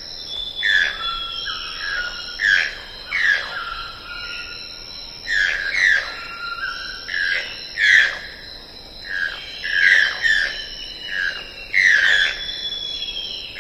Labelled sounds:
Channel-billed Toucan (Ramphastos vitellinus)
- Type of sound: song